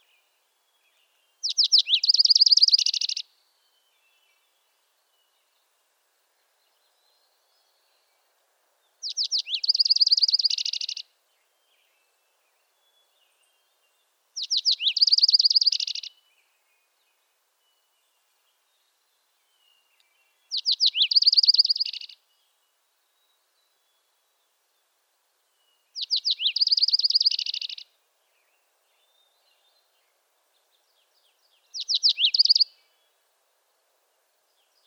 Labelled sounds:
Yellow-eyed Junco (Junco phaeonotus)
- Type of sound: song